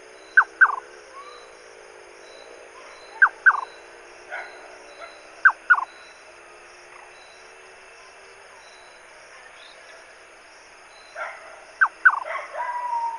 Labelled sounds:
Philippine Nightjar (Caprimulgus manillensis)
- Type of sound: song